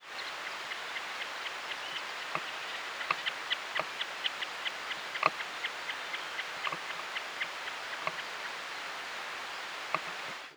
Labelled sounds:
Common Snipe (Gallinago gallinago)
- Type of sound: call, flight call
- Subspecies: gallinago
- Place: Great Britain, Norfolk, England, United Kingdom
- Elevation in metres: 20
- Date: 2020-06-16 10:00